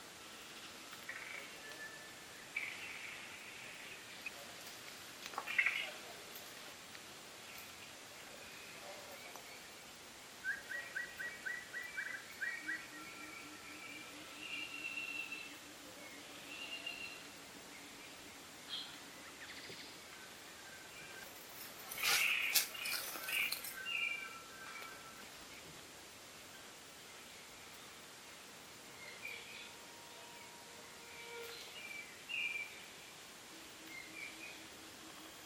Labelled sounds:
Black-girdled Barbet (Capito dayi)
- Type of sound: call, song
- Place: Sinop, Fazenda Solemar, Mato Grosso, Brazil
- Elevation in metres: 380
- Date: 2023-02-21 9:39
- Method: in the hand